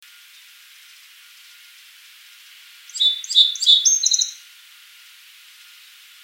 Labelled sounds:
Song Sparrow (Melospiza melodia)
- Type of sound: song
- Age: adult
- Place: 2310 North Wygant Street, North Portland, Multnomah County, Oregon, United States
- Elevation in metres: 60
- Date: 2019-04-06 10:08